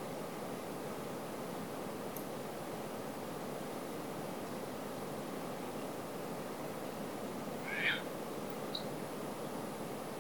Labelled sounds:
Caspian Tern (Hydroprogne caspia)
- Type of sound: nocturnal flight call